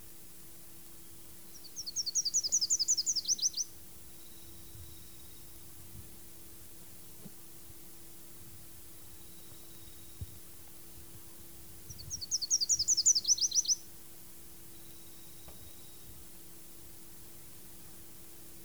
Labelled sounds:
Nashville Warbler (Leiothlypis ruficapilla)
- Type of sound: song